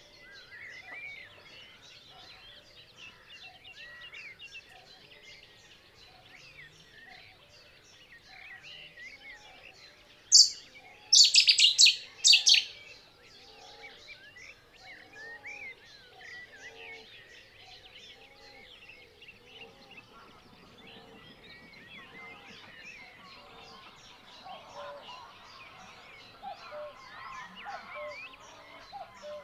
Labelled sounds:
Cetti's Warbler (Cettia cetti)
- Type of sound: song